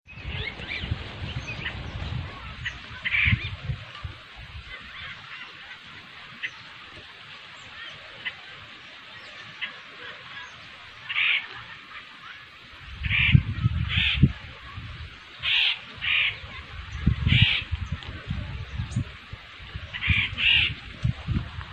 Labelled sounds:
White-fronted Bee-eater (Merops bullockoides)
- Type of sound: call
- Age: adult
- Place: Mandegee farm, oloitoktok, Kenya
- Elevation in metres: 1500
- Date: 2020-12-06 12:09
- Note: teo birds responding to each other,sound amplified